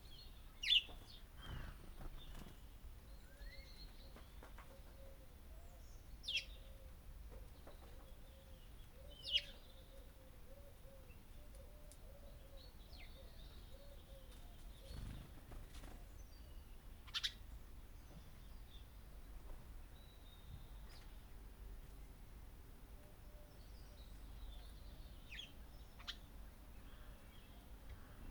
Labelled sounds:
House Sparrow (Passer domesticus)